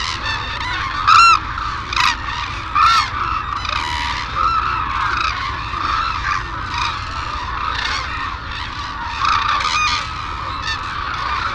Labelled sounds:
Hooded Crane (Grus monacha)